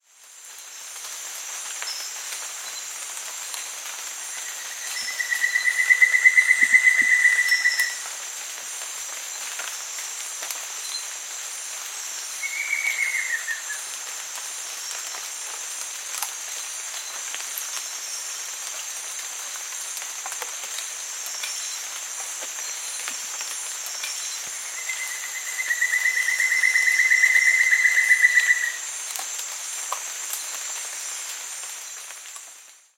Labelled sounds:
Black-banded Woodcreeper (Dendrocolaptes picumnus)
- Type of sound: song
- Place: Roura, Beauséjour, French Guiana
- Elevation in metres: 110
- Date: 2019-05-19 07:00